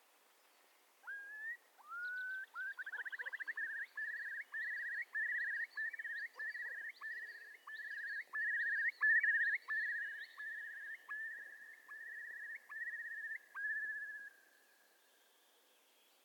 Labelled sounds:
Eurasian Curlew (Numenius arquata)
- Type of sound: song
- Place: Grössjön, Umeå, Västerbotten, Sweden
- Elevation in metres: 30
- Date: 2017-05-27 03:22